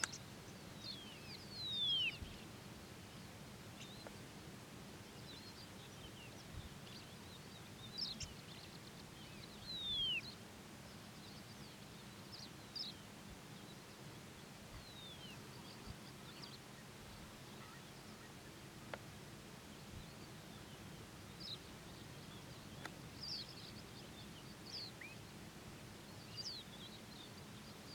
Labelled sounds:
Cape Long-billed Lark (Certhilauda curvirostris)
- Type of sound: song
- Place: West Coast Peninsula, West Coast DC, Western Cape, South Africa
- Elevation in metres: 20
- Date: 2018-05-06 10:00
- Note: Clear descending whistles from one or possibly two birds foraging and calling intermittently, in very open, sandy strandveld along a broad, dry valley bottom